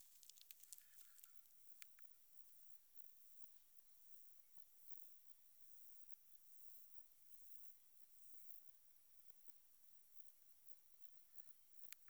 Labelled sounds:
Mottled Grasshopper (Myrmeleotettix maculatus)
- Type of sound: calling song
- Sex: male
- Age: adult
- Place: Grand Est, Haut-Rhin, Route des Crêtes, Lautenbachzell, Thann-Guebwiller, France
- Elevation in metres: 1281
- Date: 2022-07-29